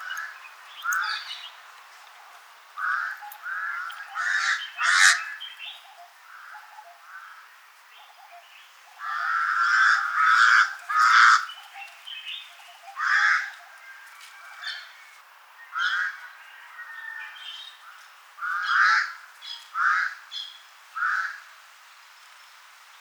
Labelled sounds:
Pied Crow (Corvus albus)